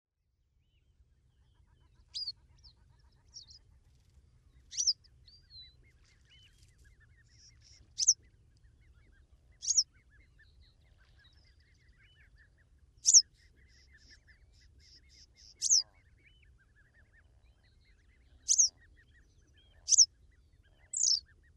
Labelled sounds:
Western Yellow Wagtail (Motacilla flava)
- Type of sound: call, subsong
- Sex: male
- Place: Dalen 2, Båstad Municipality, Skåne län, Sweden
- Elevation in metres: 0
- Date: 2021-05-30 06:30
- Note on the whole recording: Calls and subsong of thunbergi-type male on migration. Similar in appearance to thunbergi but with thin, white supercilium (and yellow chin and throat), recalling form 'superciliaris' but certainly thunbergi or intergrade with nominate flava